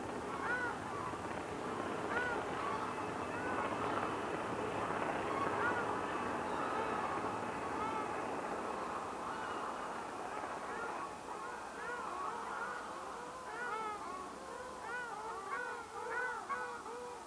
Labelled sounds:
Ruddy Shelduck (Tadorna ferruginea)
- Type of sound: call